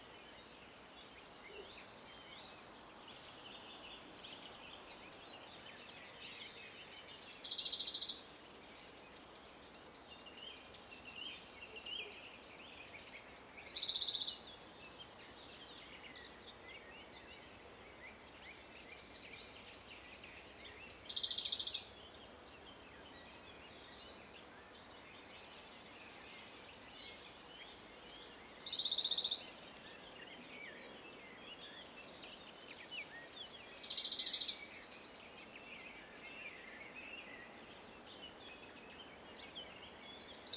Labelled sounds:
Western Bonelli's Warbler (Phylloscopus bonelli)
- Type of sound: song